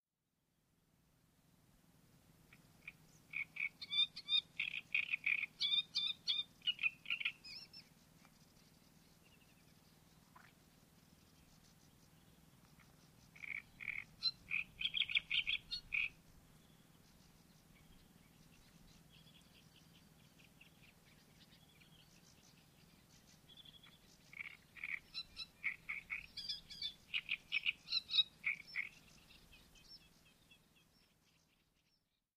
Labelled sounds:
Great Reed Warbler (Acrocephalus arundinaceus)
- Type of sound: song
- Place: Estonia (Kiidevia), Estonia
- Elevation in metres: 1
- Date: 2011-06-05 11:15